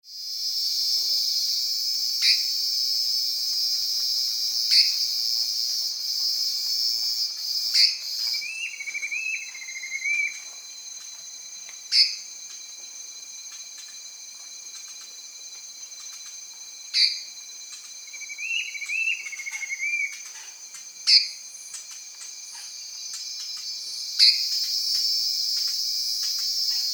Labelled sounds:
Western Woodhaunter (Automolus virgatus)
- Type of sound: call
- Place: RNA Arrierito Antioqueño, Anorí, Antioquia, Colombia
- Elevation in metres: 1800
- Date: 2017-01-23 17:26